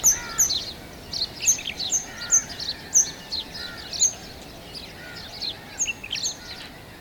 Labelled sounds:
Arabian Babbler (Argya squamiceps)
- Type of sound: alarm call, call
- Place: Mushrif Park (near Dubai), Dubai, United Arab Emirates
- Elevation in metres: 40
- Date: 2016-01-08 10:00